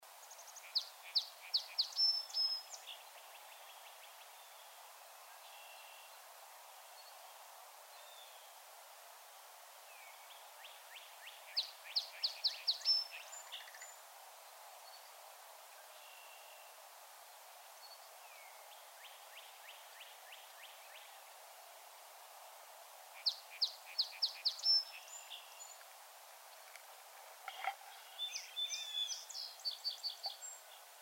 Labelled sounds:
Song Sparrow (Melospiza melodia)
- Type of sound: song
- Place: Stony Creek Metropark, Macomb County, Michigan, United States
- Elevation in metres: 260
- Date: 2016-03-22 09:00